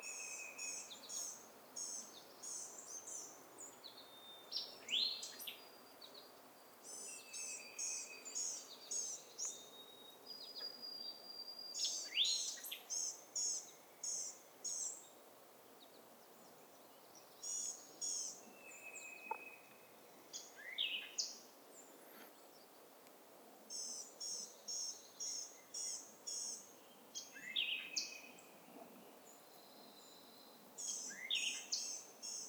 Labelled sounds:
White-eyed Vireo (Vireo griseus)
- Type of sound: song
- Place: North Carolina (near Durham), Durham County, North Carolina, United States
- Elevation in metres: 130
- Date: 2017-04-12 10:30